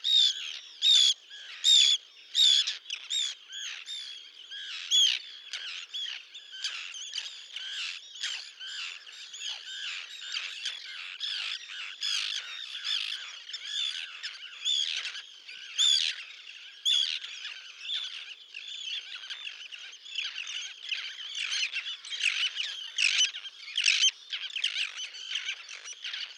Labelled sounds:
Roseate Tern (Sterna dougallii)
- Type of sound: flight call
- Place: Carne, Wexford, County Wexford, Ireland
- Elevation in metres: 0
- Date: 2022-07-27 07:00